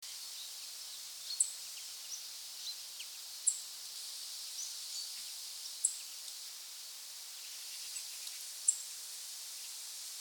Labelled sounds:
Song Thrush (Turdus philomelos)
- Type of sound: call, flight call
- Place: Krynica Morska, nowodworski, pomorskie, Poland
- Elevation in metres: 0
- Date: 2017-09-29 17:00